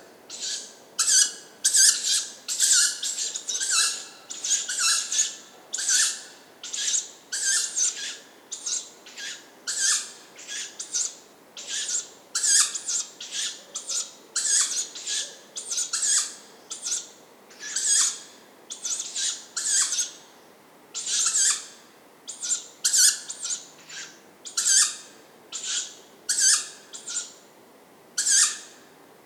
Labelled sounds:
Tawny Owl (Strix aluco)
- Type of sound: begging call